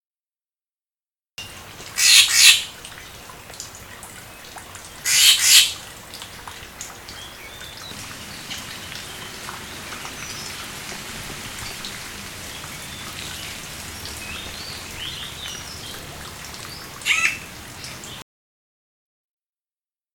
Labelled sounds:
Racket-tailed Treepie (Crypsirina temia)
- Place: eBird hotspot: Bang Pu--Recreation Center, Chang Wat Samut Prakan, Thailand
- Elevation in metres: 0
- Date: 2022-04-16 08:30